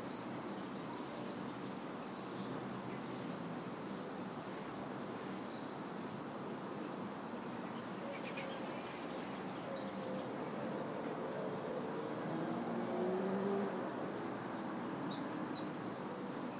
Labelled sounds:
Common Swift (Apus apus)
- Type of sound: call